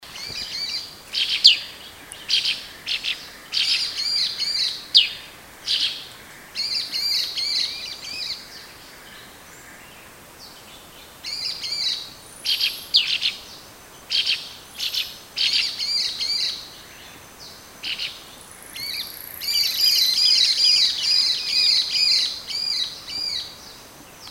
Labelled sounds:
Sultan Tit (Melanochlora sultanea)
- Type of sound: call
- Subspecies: flavocristata
- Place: Kaeng Krachan National Park, KM 7-12, Phetchaburi, Thailand
- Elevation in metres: 340
- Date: 2012-12-15 10:42